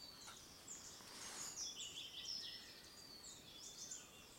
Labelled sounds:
Pale-chinned Blue Flycatcher (Cyornis poliogenys)
- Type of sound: call, song
- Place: Washelao village, Phek, Nagaland, India
- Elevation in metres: 1800
- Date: 2016-04-03 05:45